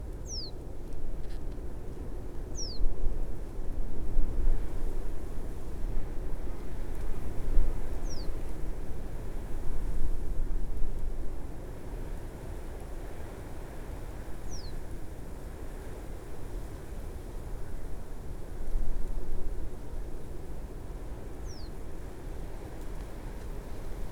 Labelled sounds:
Common Reed Bunting (Emberiza schoeniclus)
- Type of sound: call
- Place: Ryedale District (near West Lutton), North Yorkshire, England, United Kingdom
- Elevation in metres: 90
- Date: 2013-12-24 09:03
- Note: Reed bunting call ... not filtered ... parabolic ... windy